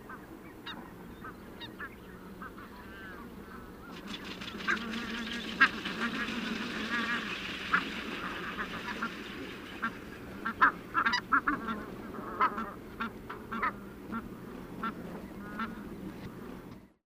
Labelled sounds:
Ross's Goose (Anser rossii)